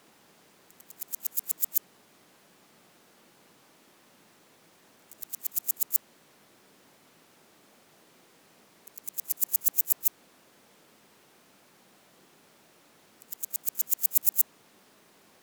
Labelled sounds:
Iberian Desert Grasshopper (Xerohippus occidentalis)
- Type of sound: calling song
- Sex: male
- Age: adult
- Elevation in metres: 230
- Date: 2022-07-12
- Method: studio recording
- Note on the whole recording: specimen 2